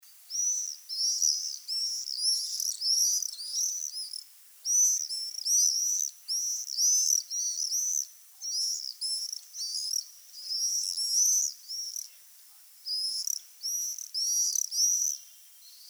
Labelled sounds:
Common Swift (Apus apus)
- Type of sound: call
- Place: D, B, Spandau, Wröhmännerpark, Germany
- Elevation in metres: 30
- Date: 2020-07-28 21:14
- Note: Urban backyard near "Wröhmännerpark"